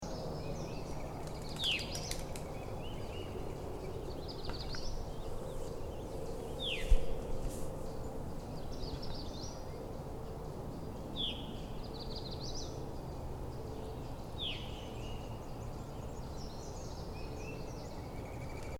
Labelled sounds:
Veery (Catharus fuscescens)
- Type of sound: call, flight call
- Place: Northborough, Worcester County, Massachusetts, United States
- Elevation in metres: 80
- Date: 2014-05-18 07:30
- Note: Veery perched 10 meters high in deciduous tree giving an almost bewildering array of call notes. Most of these are flight calls and standard "veer" calls, but wow what a variation. Recording cropped but otherwise unedited